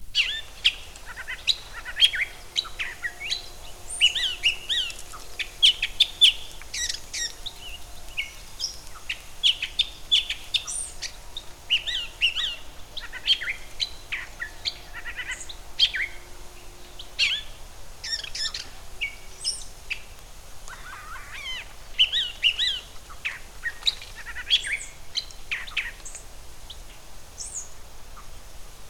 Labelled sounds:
Ocellated Thrasher (Toxostoma ocellatum)
- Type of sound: song
- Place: Monte Alban, Oaxaca, Mexico
- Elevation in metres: 1500
- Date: 2001-03-13 07:00
- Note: ID certainty 100%. (Archiv. tape 122 side A track 11 seq. A)